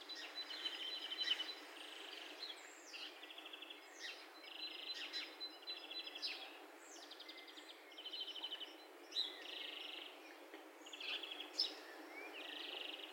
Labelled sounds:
House Sparrow (Passer domesticus)